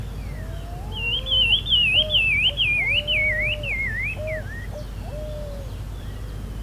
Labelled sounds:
Rufous-bellied Thrush (Turdus rufiventris)
- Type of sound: subsong
- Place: Victoria, Entre Ríos, Argentina
- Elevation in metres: 10
- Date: 2018-10-14 18:00